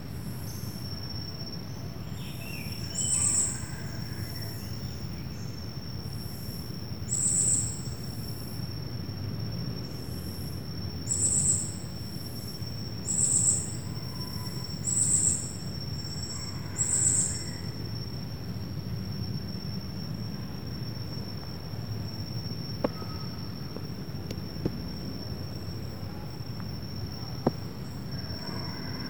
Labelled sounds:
Philippine Hanging Parrot (Loriculus philippensis)
- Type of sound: call
- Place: Mount Makiling, Luzon, Philippines
- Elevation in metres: 1000
- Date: 2016-02-19 05:00